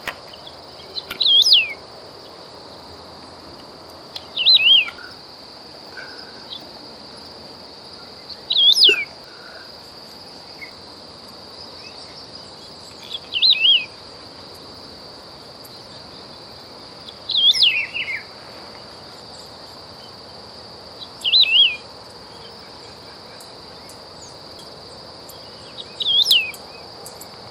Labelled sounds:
Wedge-tailed Grass Finch (Emberizoides herbicola)
- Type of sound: song